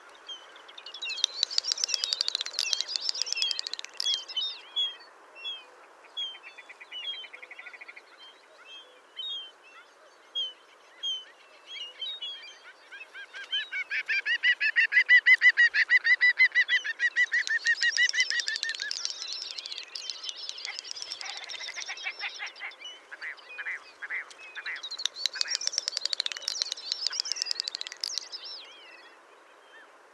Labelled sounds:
Great Snipe (Gallinago media)
- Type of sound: song
- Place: Kvaløya, Tromsø, Troms, Norway
- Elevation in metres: 10
- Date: 2014-05-24 18:00
- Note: Zoom H6 Telinga